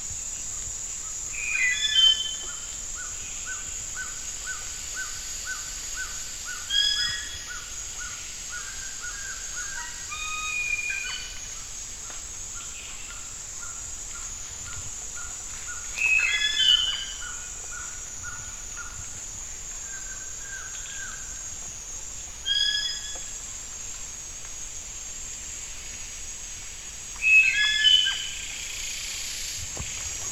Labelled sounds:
White-bellied Parrot (Pionites leucogaster)
- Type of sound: call